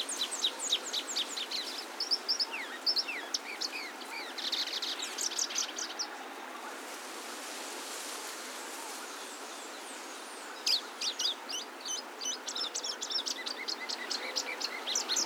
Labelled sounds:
Grey Seedeater (Sporophila intermedia)
- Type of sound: song